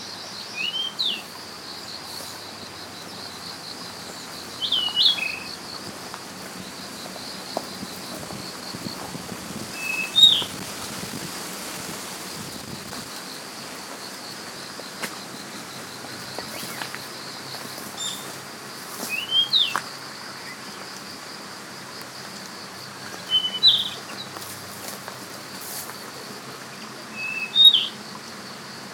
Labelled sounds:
Ryukyu Flycatcher (Ficedula owstoni)
- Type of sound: song
- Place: Taketomi-chō, Yaeyama-gun, Okinawa-ken, Japan
- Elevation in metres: 10
- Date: 2018-03-05 10:00
- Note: A young male singing from a concealed position within dense second growth bordering a stream, perched at eye level. Same individual as in XC409291